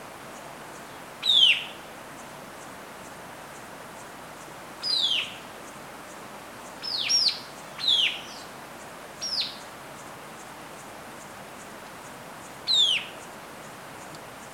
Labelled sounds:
White-capped Tanager (Sericossypha albocristata)
- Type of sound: call